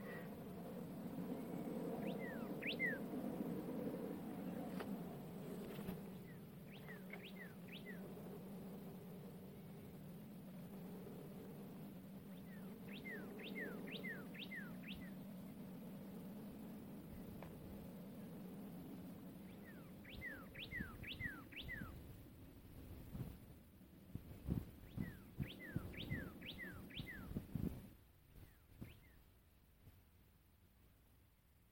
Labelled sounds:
Northern Cardinal (Cardinalis cardinalis)
- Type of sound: song
- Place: Benito Juárez, Quintana Roo, Mexico
- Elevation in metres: 20
- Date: 2016-05-21 17:30